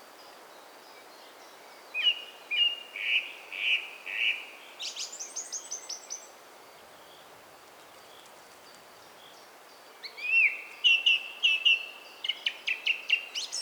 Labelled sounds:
Song Thrush (Turdus philomelos)
- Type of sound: song